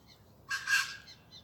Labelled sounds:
Red Wattlebird (Anthochaera carunculata)
- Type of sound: call
- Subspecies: carunculata
- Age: adult
- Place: Earlwood, Canterbury City Council, New South Wales, Australia
- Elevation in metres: 10
- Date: 2019-11-09 15:16
- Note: typical double-note harsh rasping call